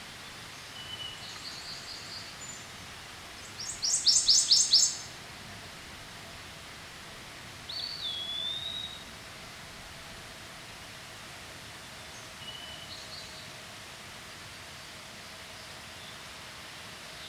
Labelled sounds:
Prothonotary Warbler (Protonotaria citrea)
- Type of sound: song
- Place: Bernards, Somerset County, New Jersey, United States
- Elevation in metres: 70
- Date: 2019-06-04 13:00